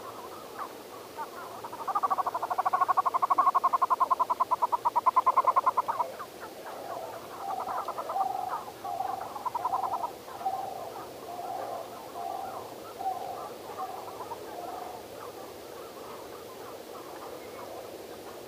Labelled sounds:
Sharp-tailed Grouse (Tympanuchus phasianellus)
- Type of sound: call